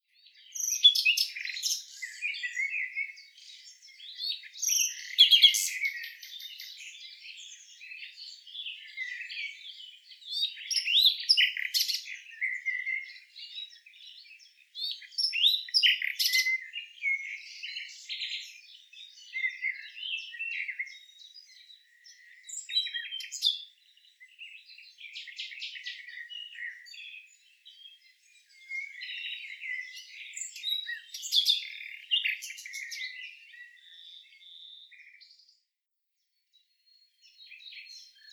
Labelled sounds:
Common Nightingale (Luscinia megarhynchos)
- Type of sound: song
- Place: Gerolsheim, Heßheim, Rheinland-Pfalz, Germany
- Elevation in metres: 100
- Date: 2016-06-04 12:27